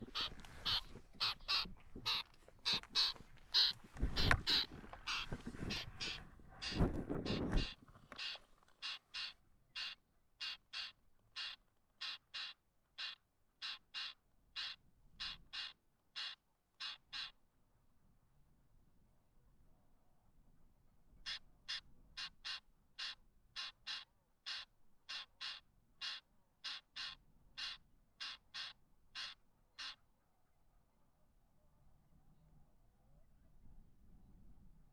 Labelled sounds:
Wilson's Storm Petrel (Oceanites oceanicus)
- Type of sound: song, song at night during breeding season. Individual singing under a rock
- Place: Mayes island, France
- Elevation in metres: 20
- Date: 2022-01-12 00:00